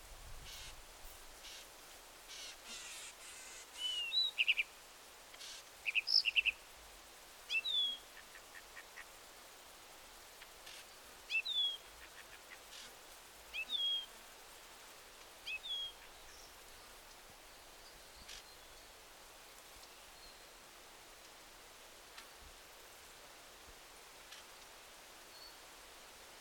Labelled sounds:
Blyth's Reed Warbler (Acrocephalus dumetorum)
- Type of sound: begging call, song
- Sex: male
- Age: adult, juvenile
- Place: Shchuchinskiy, Burabay District, Akmola Province, Kazakhstan
- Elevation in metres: 400
- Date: 2022-07-10 11:30
- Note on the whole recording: Series of soft churring calls, probably given by begging juvenile but also bursts of song, some rather strong and loud, from male that was feeding that juvenile. High pass filter at 1000Hz/6db applied. In willows in reed-filled depression surrounded by dry pine forest on edge of large lake. Same birds are featured in recordings XC747730, XC747732, XC747733 and XC747734